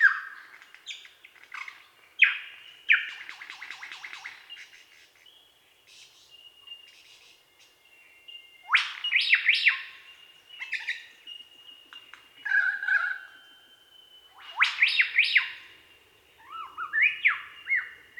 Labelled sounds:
Superb Lyrebird (Menura novaehollandiae)
- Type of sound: song